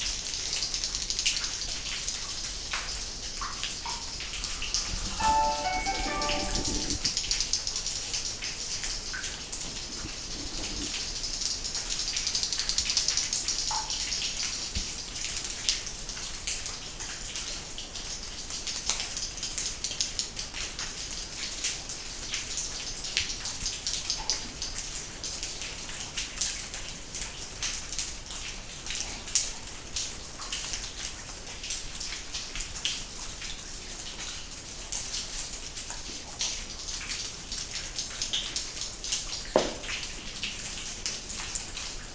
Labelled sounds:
White-rumped Swiftlet (Aerodramus spodiopygius)
- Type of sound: echolocation clicks